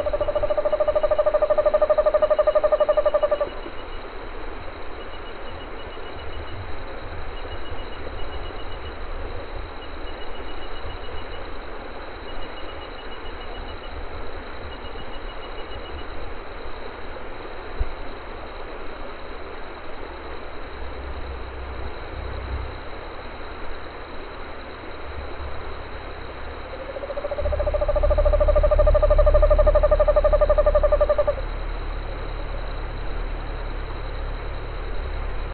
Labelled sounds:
Long-tufted Screech Owl (Megascops sanctaecatarinae)
- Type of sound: song